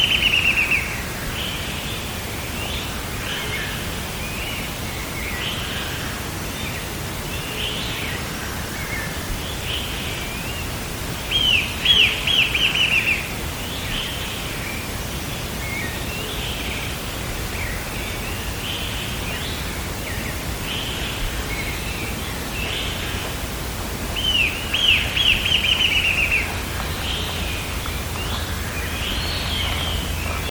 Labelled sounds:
Narrow-billed Woodcreeper (Lepidocolaptes angustirostris)
- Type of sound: song